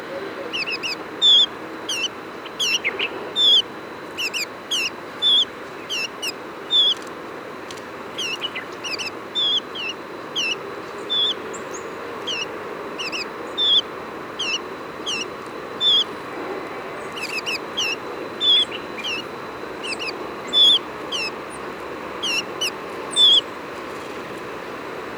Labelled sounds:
Heuglin's White-eye (Zosterops poliogastrus)
- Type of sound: song
- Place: Addis Ababa, Ethiopia
- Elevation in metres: 2300
- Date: 2023-05-04 11:00